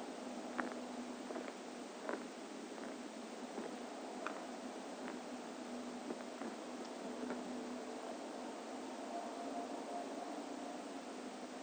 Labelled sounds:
Tawny Owl (Strix aluco)
- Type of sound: call